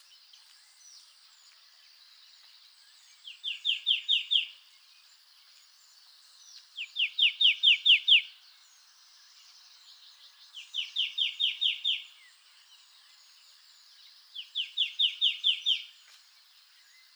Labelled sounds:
Golden Vireo (Vireo hypochryseus)
- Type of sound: song